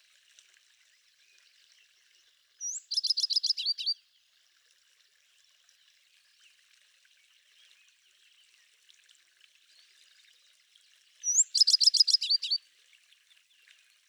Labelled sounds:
Oaxaca Sparrow (Aimophila notosticta)
- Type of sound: song